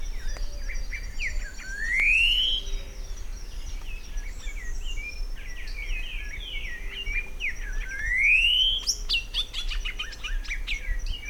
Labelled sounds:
Blue-grey Saltator (Saltator coerulescens)
- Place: Isla Yacyreta, Dep Misiones, Paraguay
- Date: 2009-10-28 11:00